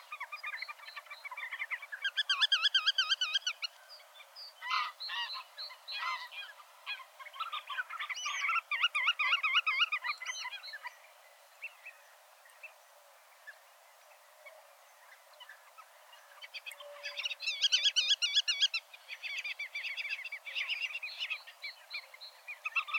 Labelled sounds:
Black-tailed Godwit (Limosa limosa)